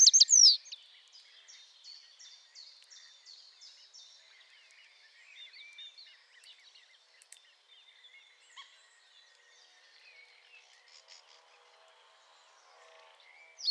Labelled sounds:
Common Reed Bunting (Emberiza schoeniclus)
- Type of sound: song